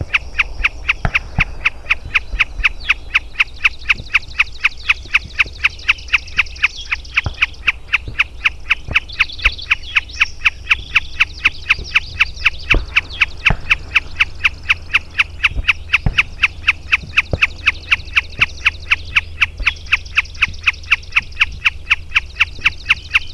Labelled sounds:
Wilson's Snipe (Gallinago delicata)
- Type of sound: call